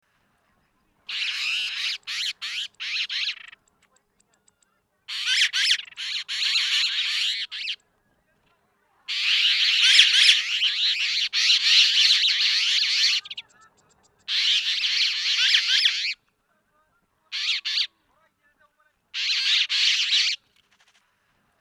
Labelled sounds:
Superb Starling (Lamprotornis superbus)
- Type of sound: call
- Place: Liben Plain, Ethiopia
- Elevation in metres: 1600
- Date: 2015-01-04 08:00
- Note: natural vocalizations; calls eight or ten birds that were part of the same flock as in XC210331